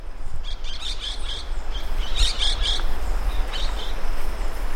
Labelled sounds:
Spot-winged Parrotlet (Touit stictopterus)
- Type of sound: call
- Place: Chontayacu Area, Ecuador
- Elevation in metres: 900
- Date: 2009-12-16
- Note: a group of Spot-winged Parrotlets flying on Chontayacu Area